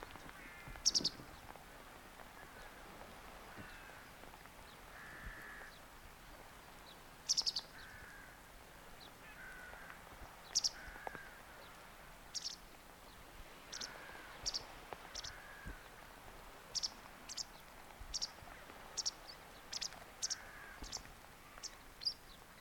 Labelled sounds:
White Wagtail (Motacilla alba)